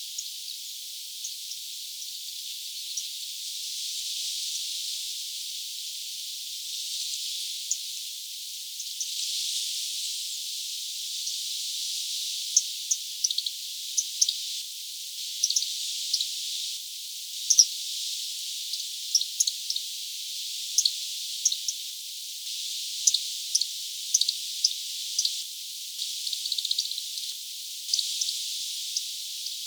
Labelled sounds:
Yellowhammer (Emberiza citrinella)
- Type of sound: call
- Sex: male
- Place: Gedser Odde, Gedser Point, most southern point of Scandinavia, Denmark
- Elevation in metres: 8
- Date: 2019-03-02 09:45
- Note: Volume increase and high pass filter applied using Audacity. Also, have cut away species. Another group of three males first sit then migrating